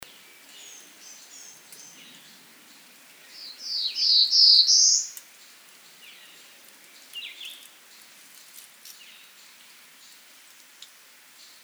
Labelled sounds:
Black-throated Blue Warbler (Setophaga caerulescens)
- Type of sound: song
- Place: Millbrook Rd at Appalachian Trail, Delaware Water Gap area, Warren Co., NJ, United States
- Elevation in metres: 380
- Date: 2012-05-18 14:15
- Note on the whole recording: Response to playback from a male about 6-8m up in red maple over dense rhododendron thicket with wet floor. Probably a local breeder